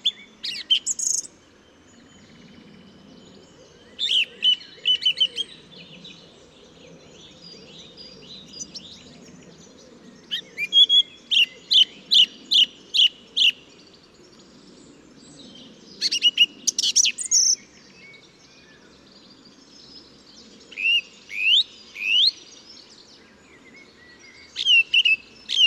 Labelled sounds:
Song Thrush (Turdus philomelos)
- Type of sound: song